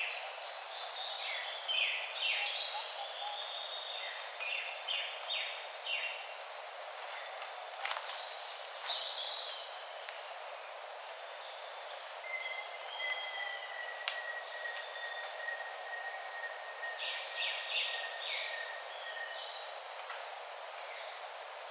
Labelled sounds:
Eye-ringed Flatbill (Rhynchocyclus brevirostris)